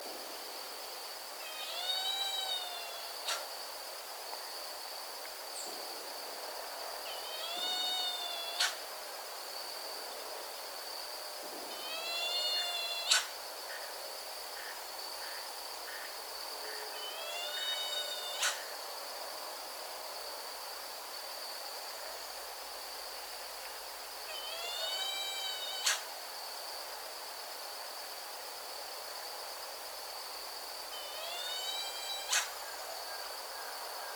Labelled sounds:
White-throated Woodcreeper (Xiphocolaptes albicollis)
- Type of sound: call
- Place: Doutor Pedrinho, Doutor Pedrinho, Santa Catarina, Brazil
- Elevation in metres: 500
- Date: 2015-08-17 17:41